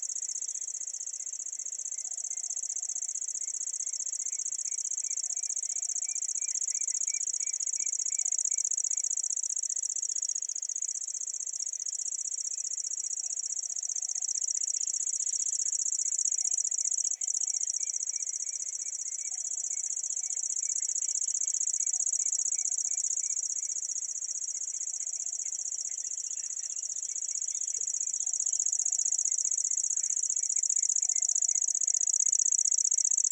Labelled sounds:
Lanceolated Warbler (Locustella lanceolata)
- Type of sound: song